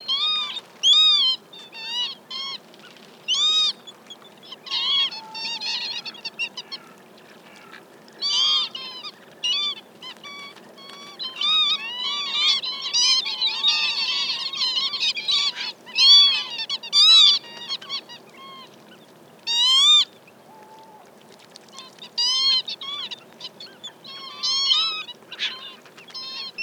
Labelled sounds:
Northern Lapwing (Vanellus vanellus)
- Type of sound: call
- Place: Cresswell Pond, Northumberland, England, United Kingdom
- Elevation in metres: 0
- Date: 1992-09-20 06:00
- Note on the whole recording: roost; roll-off filter at 150Hz for surf noise